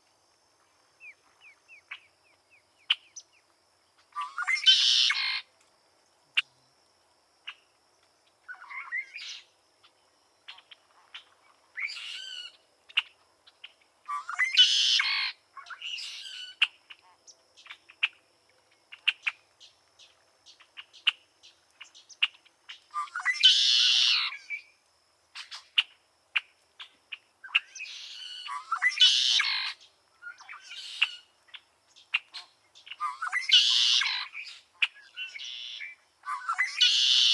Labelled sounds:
Red-winged Blackbird (Agelaius phoeniceus)